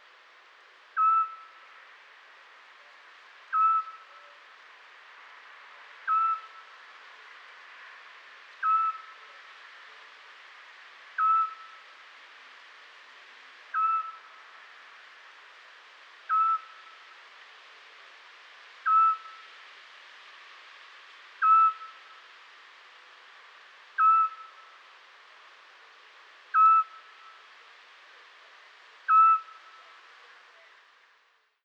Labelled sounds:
Eurasian Scops Owl (Otus scops)
- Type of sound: song